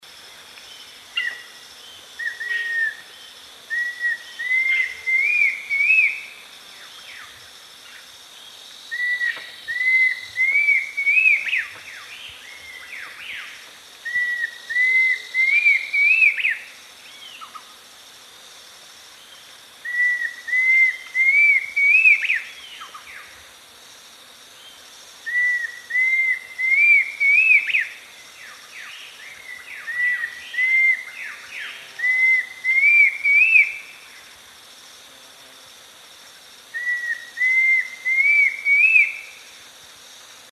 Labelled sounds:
Cinnamon Attila (Attila cinnamomeus)
- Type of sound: call, song
- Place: Rio Itapicurú, Carolina, Maranhão, Brazil
- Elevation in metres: 170
- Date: 2004-01-31 9:00